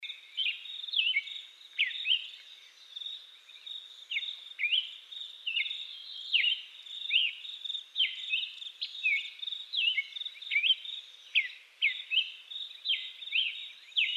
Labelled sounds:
Hepatic Tanager (Piranga hepatica)
- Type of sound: call, song
- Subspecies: hepatica
- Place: Cave Creek Canyon, Main Fork, Chiricahua Mountains, Cochise County, Arizona, United States
- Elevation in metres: 1500
- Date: 2015-06-19 05:08
- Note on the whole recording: singing from the canopy in pine-oak woodland a little upslope from the creek bottom; it had been singing for 20 minutes, but this was toward the end and it stopped